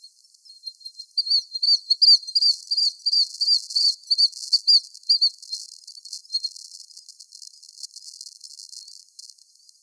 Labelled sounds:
Killdeer (Charadrius vociferus)
- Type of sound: call
- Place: Marana, Pima County, Arizona, United States
- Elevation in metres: 650
- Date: 2015-09-18 16:30